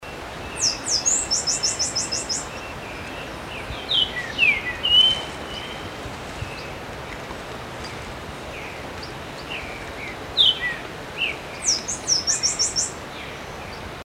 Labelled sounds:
Black-capped Sparrow (Arremon abeillei)
- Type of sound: song
- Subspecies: nigriceps
- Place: Zamora-Chinchipe: Río Mayo, Ecuador
- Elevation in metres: 715
- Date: 2004-02-13 10:00